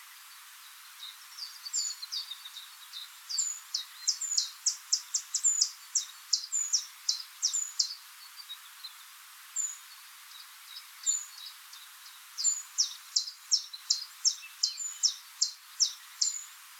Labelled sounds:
European Robin (Erithacus rubecula)